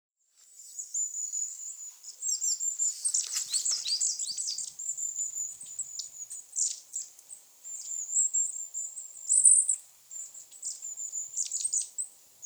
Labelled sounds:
Long-tailed Tit (Aegithalos caudatus)
- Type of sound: call, song
- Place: Høsbjør, Ringsaker, County of Hedmark, Norway
- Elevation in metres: 150
- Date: 2019-01-05 12:32
- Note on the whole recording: Group of about 10, feeding